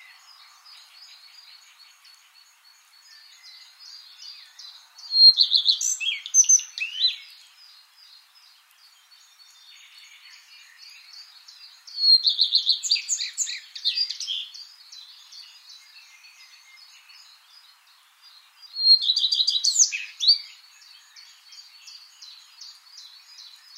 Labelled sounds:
Common Redstart (Phoenicurus phoenicurus)
- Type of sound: Song